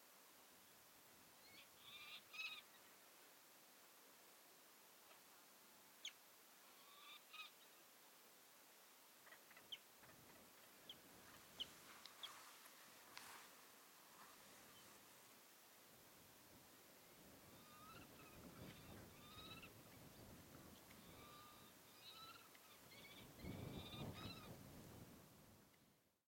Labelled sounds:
Peregrine Falcon (Falco peregrinus)